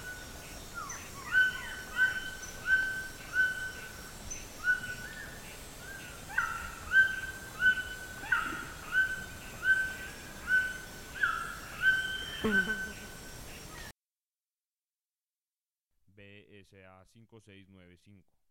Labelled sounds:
White-throated Toucan (Ramphastos tucanus)
- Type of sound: song